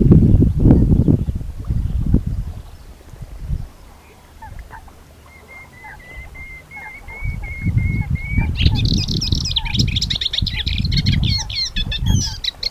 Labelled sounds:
Moustached Warbler (Acrocephalus melanopogon)
- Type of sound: song